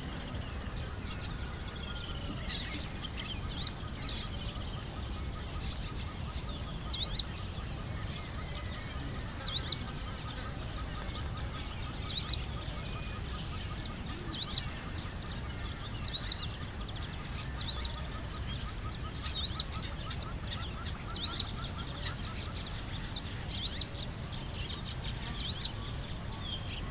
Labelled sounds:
Pygmy Sunbird (Hedydipna platura)